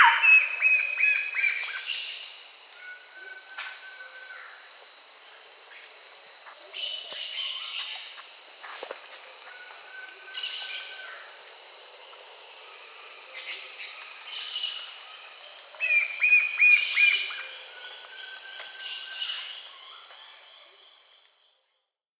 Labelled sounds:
Cream-colored Woodpecker (Celeus flavus)
- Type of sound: call, song
- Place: Sani Lodge, Sucumbíos, Ecuador
- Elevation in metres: 240
- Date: 2019-05-09 07:30